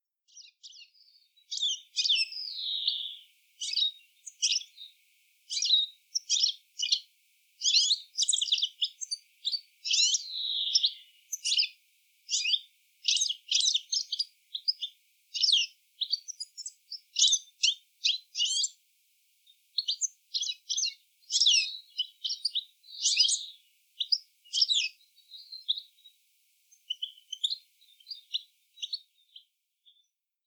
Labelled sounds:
European Goldfinch (Carduelis carduelis)
- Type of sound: call, song
- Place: Essen-Werden, Ruhrgebiet, Nordrhein-Westfalen, Germany
- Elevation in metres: 90
- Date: 2017-01-25 14:41